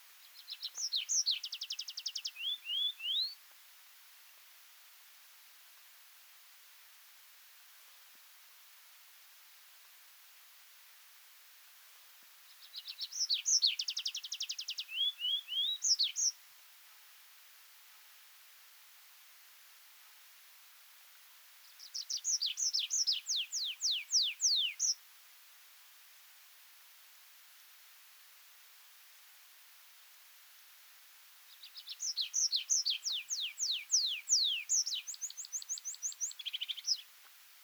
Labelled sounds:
Tree Pipit (Anthus trivialis)
- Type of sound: "canari like" song, flight call, song
- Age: adult
- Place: Lordat, Ariège, Occitanie, France
- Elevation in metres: 1500
- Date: 2020-04-09 12:25
- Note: Recorder without microphone, Pass High filter 1,7kHz